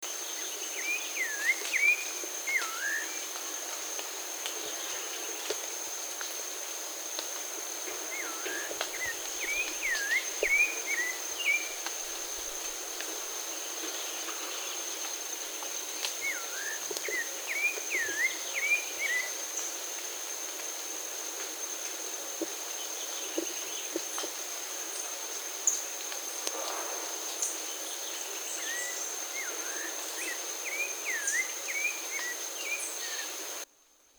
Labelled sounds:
Pale-breasted Thrush (Turdus leucomelas)
- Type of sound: song
- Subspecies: albiventer
- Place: RPPN Estação Veracel, Porto Seguro, Bahia, Brazil
- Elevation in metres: 90
- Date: 2016-09-03 07:00
- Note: FCF1834 - Fonoteca Casa da Floresta